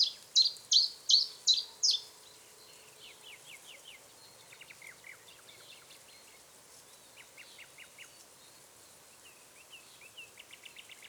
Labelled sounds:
Common Chiffchaff (Phylloscopus collybita)
- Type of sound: song